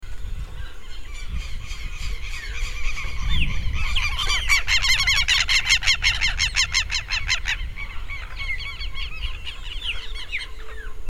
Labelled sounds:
Southern Lapwing (Vanellus chilensis)
- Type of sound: call
- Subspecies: lampronotus
- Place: Forestal Belga (Cruce Caballero), San Pedro, Misiones, Argentina
- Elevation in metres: 420
- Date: 2019-10-14 11:00
- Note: BLL524-07 "AVES ARGENTINAS/AOP Inventario Fauna"